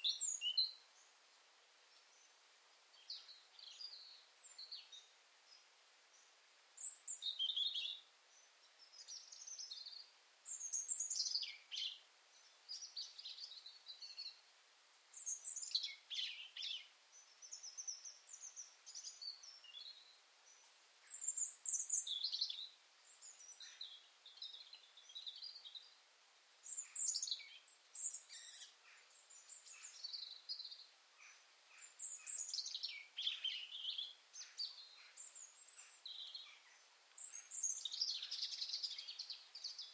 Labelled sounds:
European Robin (Erithacus rubecula)
- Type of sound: song